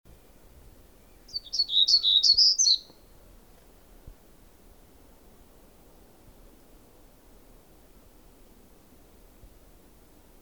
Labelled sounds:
Black-throated Grey Warbler (Setophaga nigrescens)
- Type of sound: song
- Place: Observatorio area, Sierra San Pedro Martir, Baja California, Mexico
- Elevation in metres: 2600
- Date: 2006-05-09